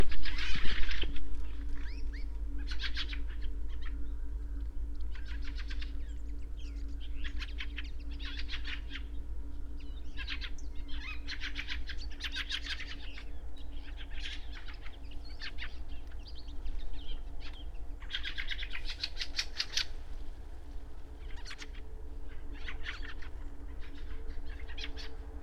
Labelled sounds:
Fieldfare (Turdus pilaris)
- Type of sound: call, flight call
- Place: Ryedale District (near Helperthorpe), North Yorkshire, England, United Kingdom
- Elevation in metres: 90
- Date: 2016-11-27 08:17